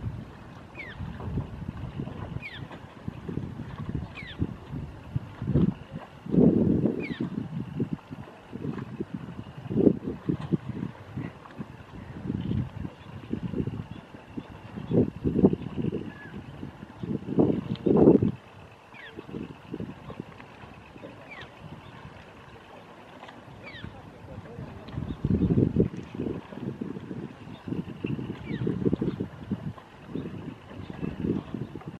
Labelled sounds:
Titicaca Grebe (Rollandia microptera)
- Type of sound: call